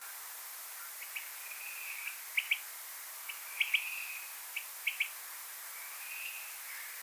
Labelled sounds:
Common Quail (Coturnix coturnix)
- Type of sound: flight call, nocturnal flight call, song
- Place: Ida Gerhard, Netherlands
- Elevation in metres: 10
- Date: 2020-06-03 00:55